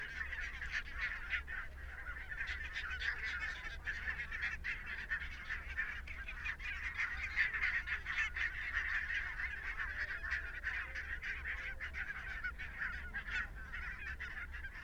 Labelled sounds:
Barnacle Goose (Branta leucopsis)
- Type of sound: call, flight call
- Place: Ruthwell, Dumfries and Galloway, Scotland, United Kingdom
- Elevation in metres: 10
- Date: 2022-02-02 08:43